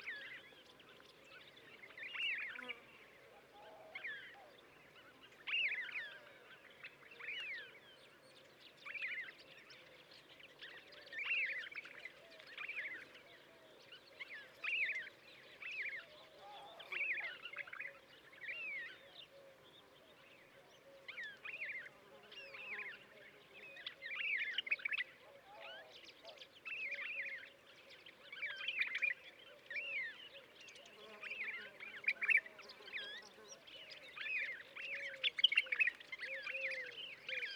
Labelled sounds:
Grey Hypocolius (Hypocolius ampelinus)
- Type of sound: call